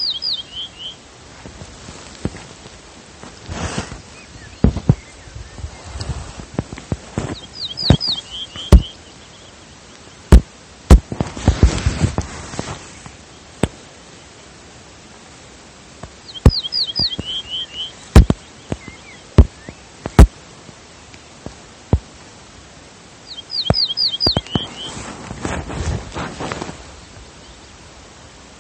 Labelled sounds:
Ortolan Bunting (Emberiza hortulana)
- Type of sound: song